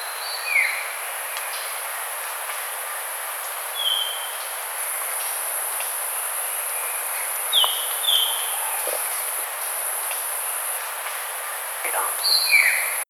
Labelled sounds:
Waller's Starling (Onychognathus walleri)
- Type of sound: song